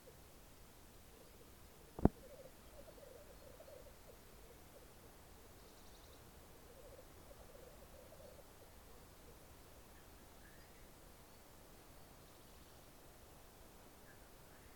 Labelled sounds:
Black Grouse (Lyrurus tetrix)
- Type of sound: song